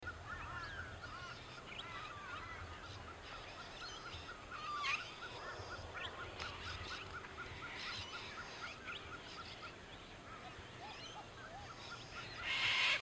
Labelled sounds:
Pale-vented Bush-hen (Amaurornis moluccana)
- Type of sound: call
- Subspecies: ruficrissa
- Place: Mudgeeraba, Queensland, Australia
- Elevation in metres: 0
- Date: 2014-12-24 07:00
- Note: A bird calling repeatedly from long grass in a wetland. I didn't see the bird while it was calling but saw one later when I was walking through the same area